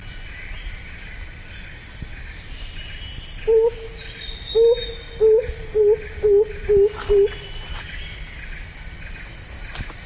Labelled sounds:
Short-toed Coucal (Centropus rectunguis)
- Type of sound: song
- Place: Johor, Panti Forest Reserve, Ridge Trail, Malaysia
- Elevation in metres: 15
- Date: 2011-04-17